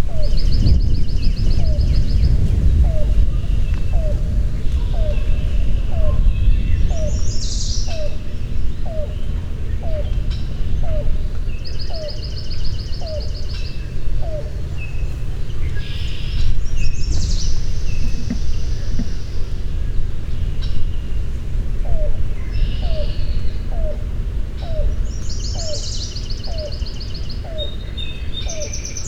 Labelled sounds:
Yellow-billed Cuckoo (Coccyzus americanus)
- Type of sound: song